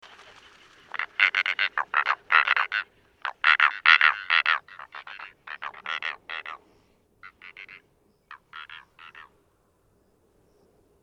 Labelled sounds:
Blue Korhaan (Eupodotis caerulescens)
- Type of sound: call
- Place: Daggakraal, Mpumalanga, South Africa
- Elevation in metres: 1700
- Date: 2015-09-22 16:30
- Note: calls from a flock of four birds flushing off an open area of short grass, with some taller patches mixed in